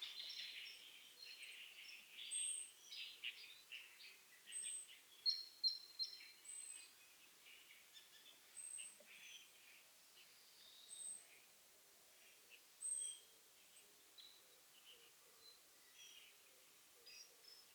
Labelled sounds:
Goldcrest (Regulus regulus)
- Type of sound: call